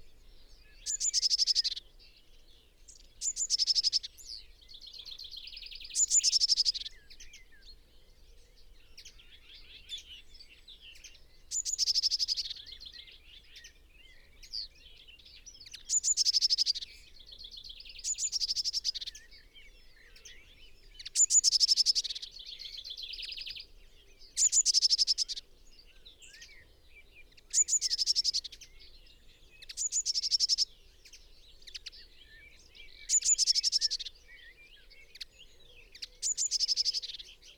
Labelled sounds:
Eurasian Blue Tit (Cyanistes caeruleus)
- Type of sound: call